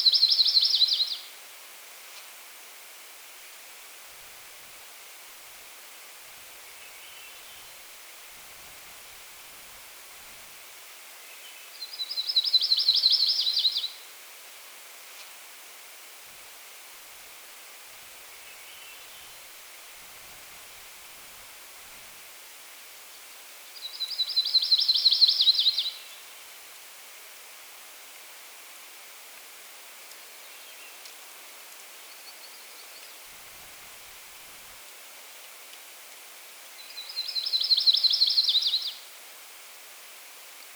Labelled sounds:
Myrtle Warbler (Setophaga coronata)
- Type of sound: song